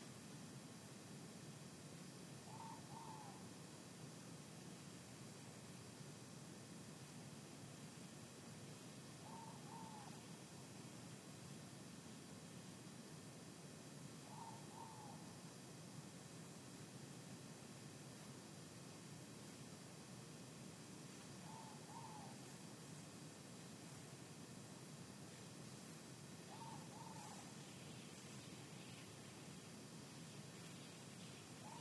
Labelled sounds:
Ivory-breasted Pitta (Pitta maxima)
- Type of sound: song